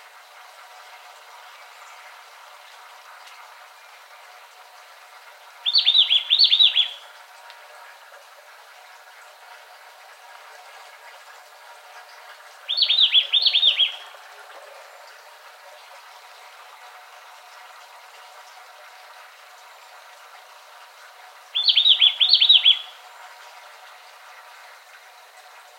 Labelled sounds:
Chin Hills Wren-Babbler (Spelaeornis oatesi)
- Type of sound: song